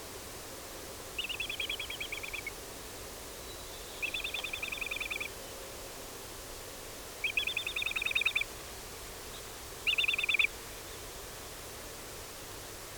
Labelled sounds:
Eurasian Whimbrel (Numenius phaeopus)
- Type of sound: flight call, nocturnal flight call
- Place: Tjele, Viborg Municipality, Central Denmark Region, Denmark
- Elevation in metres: 10
- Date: 2022-05-02 04:00